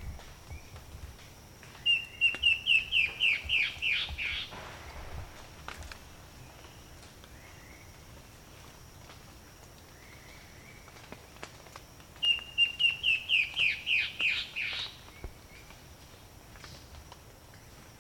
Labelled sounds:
Guianan Warbling Antbird (Hypocnemis cantator)